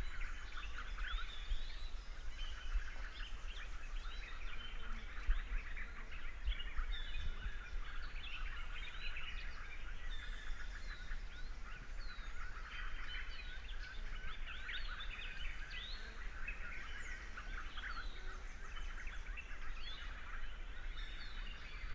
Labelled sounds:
Gabon Woodpecker (Dendropicos gabonensis)